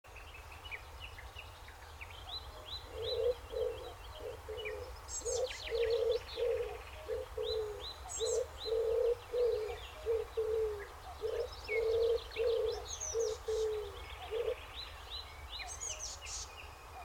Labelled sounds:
Common Wood Pigeon (Columba palumbus)
- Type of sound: song
- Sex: male
- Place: río jándula, sierra de andújar, jaén, andalucía, Spain
- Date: 2017-05-16
- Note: El hábitat donde se ha registrado la grabación consiste en un bosque de montaña a baja altitud principalmente de pino y con un variado matorral mediterráneo. También hay un río que lo atraviesa y que en buena parte está jalonado de vegetación riparia